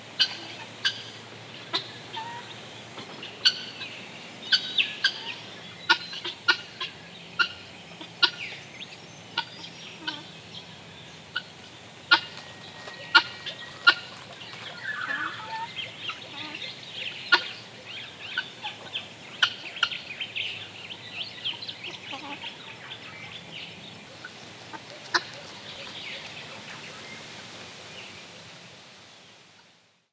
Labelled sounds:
Helmeted Guineafowl (Numida meleagris)
- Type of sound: call
- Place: Samsonvale Cemetery, Queensland, Australia
- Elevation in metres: 40
- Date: 2017-11-25 08:00
- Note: Single note calls